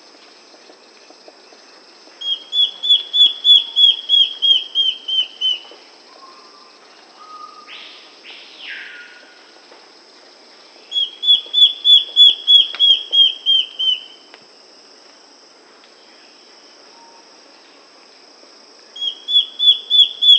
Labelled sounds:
Black-faced Antbird (Myrmoborus myotherinus)
- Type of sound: song